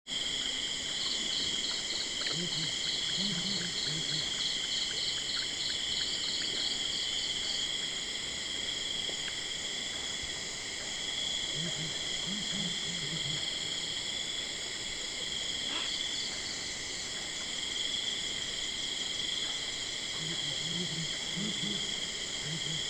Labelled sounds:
Brown Fish Owl (Ketupa zeylonensis)
- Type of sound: song
- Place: Prey Veng, Preah Vihear, Cambodia
- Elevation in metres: 90
- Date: 2012-12-26 05:15